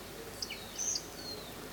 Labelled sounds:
Tree Pipit (Anthus trivialis)
- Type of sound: flight call
- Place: Nyköping Municipality, Södermanlands län, Sweden
- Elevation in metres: 30
- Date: 2022-07-28 08:35